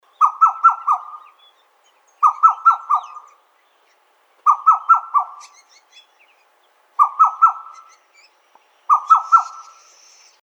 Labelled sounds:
Madagascar Cuckoo (Cuculus rochii)
- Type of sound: song
- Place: Isalo National Park, near Hotel du Jardin, Madagascar
- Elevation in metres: 800
- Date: 2012-11-11